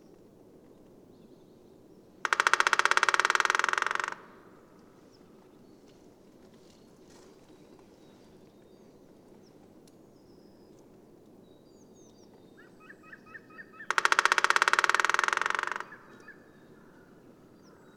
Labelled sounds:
White-backed Woodpecker (Dendrocopos leucotos)
- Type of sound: drumming